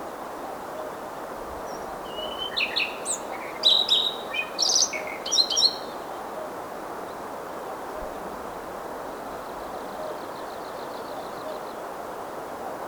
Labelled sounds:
Siberian Rubythroat (Calliope calliope)